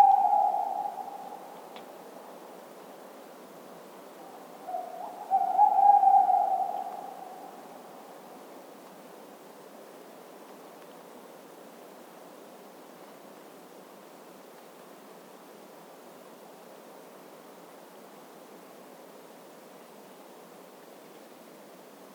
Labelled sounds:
Tawny Owl (Strix aluco)
- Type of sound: song